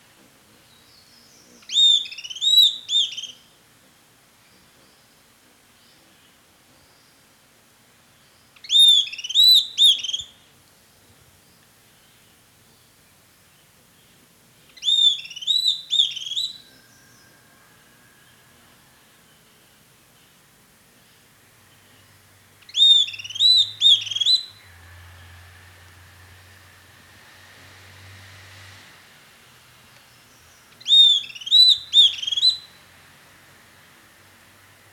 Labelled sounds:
Southern Antpipit (Corythopis delalandi)
- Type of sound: song
- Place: Carmo road, Rio de Janeiro, Brazil
- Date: 2004-07-28 06:45
- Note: ID certainty 100%. (Archiv. tape 325 side A track 36 seq. A)